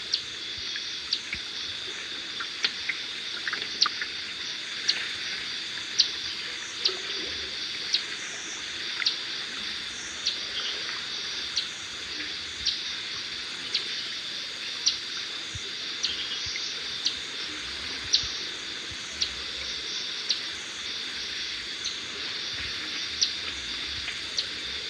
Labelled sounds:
Ladder-tailed Nightjar (Hydropsalis climacocerca)